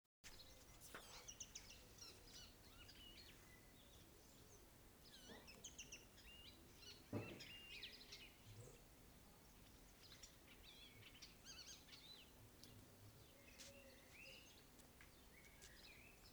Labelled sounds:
Icterine Warbler (Hippolais icterina)
- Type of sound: song
- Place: Dosolo (near Villastrada), Provincia di Mantova, Lombardia, Italy
- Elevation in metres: 20
- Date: 2017-05-17 12:00